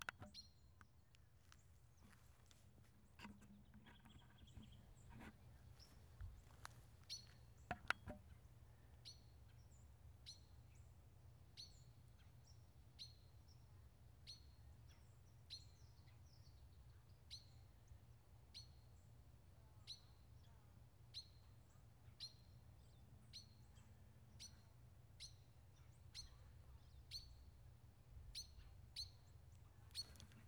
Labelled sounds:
Harris's Sparrow (Zonotrichia querula)
- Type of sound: call
- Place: 1 (near Elm Grove), Bossier Parish, Louisiana, United States
- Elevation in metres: 40
- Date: 2013-01-05 15:24
- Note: 3 birds at location, mostly consorting with White-Throated sparrows (usually with White-crowned or lone)